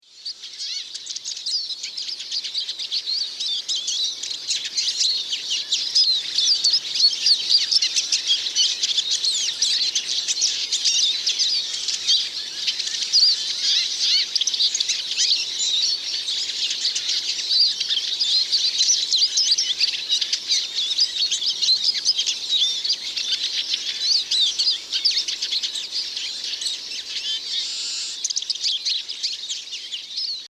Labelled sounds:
Eurasian Siskin (Spinus spinus)
- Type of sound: song
- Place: Ebersberg, Eberhardstraße (near Ebersberg), Upper Bavaria, Bavaria, Germany
- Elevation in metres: 550
- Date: 2014-01-04 09:30
- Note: winter chorus